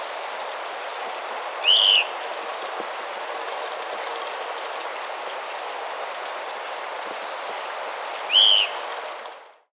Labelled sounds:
Thick-billed Euphonia (Euphonia laniirostris)
- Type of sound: call
- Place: Ukuku Rural Lodge, Juntas, Ibague, Tolima, Colombia @ (4.5585, -75.3275), Colombia
- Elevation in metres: 1900
- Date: 2020-02-16 16:00
- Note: female type plumage